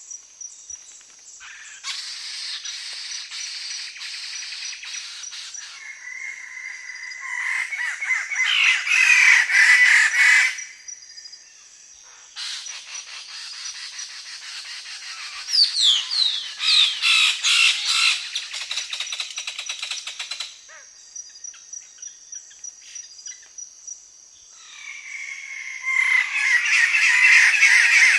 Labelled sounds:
Standardwing (Semioptera wallacii)